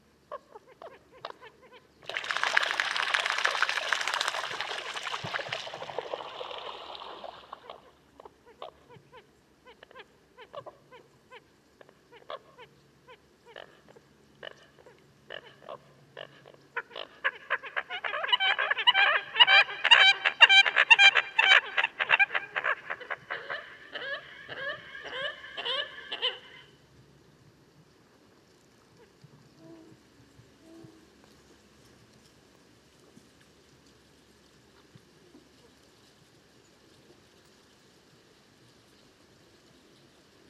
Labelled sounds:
Pied-billed Grebe (Podilymbus podiceps)